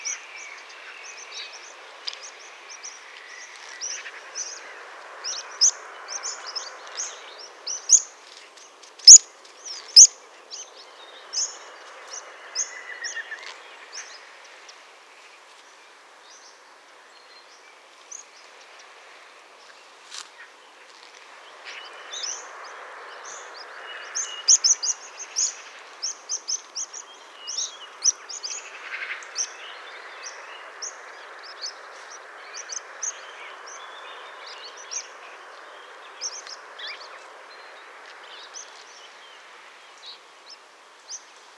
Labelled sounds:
Water Pipit (Anthus spinoletta)
- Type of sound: flight call
- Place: Gif-sur-Yvette, Essonne, Île-de-France, France
- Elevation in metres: 70
- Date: 2019-12-29 08:00